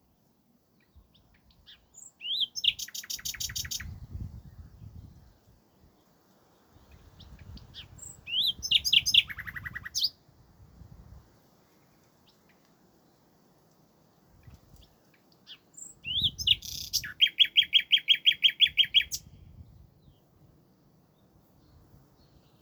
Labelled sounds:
Common Nightingale (Luscinia megarhynchos)
- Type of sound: song